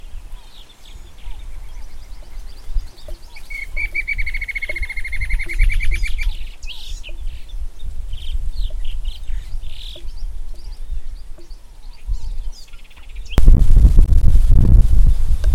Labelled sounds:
Straight-billed Woodcreeper (Dendroplex picus)
- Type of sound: song
- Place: Distracción, La Guajira, Colombia
- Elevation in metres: 320
- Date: 2016-06-28 08:00
- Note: One male was seen on an Acacia tree on arid scrub. Recording distance was 5 meters